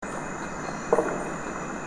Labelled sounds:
Red-necked Woodpecker (Campephilus rubricollis)
- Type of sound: drumming
- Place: Purus River, Boca do Acre, State of Amazonas, Brazil
- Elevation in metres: 150
- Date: 2016-05-21 06:30
- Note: FCF01651 - Fonoteca Casa da Floresta